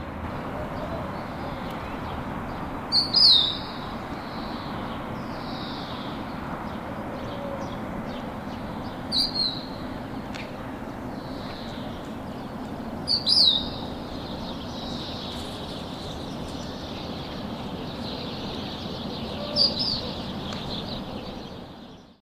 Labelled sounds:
Crested Lark (Galerida cristata)